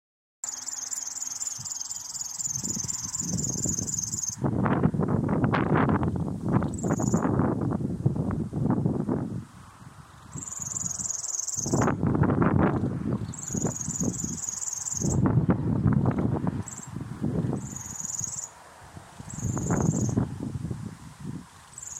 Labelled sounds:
River Warbler (Locustella fluviatilis)
- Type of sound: song
- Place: Lindbäcksstadion väg 373, Piteå Municipality, Norrbottens län, Sweden
- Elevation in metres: 0
- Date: 2018-06-18 15:30